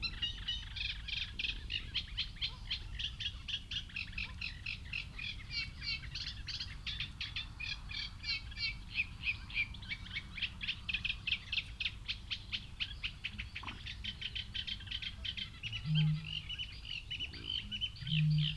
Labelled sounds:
Eurasian Bittern (Botaurus stellaris)
- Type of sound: song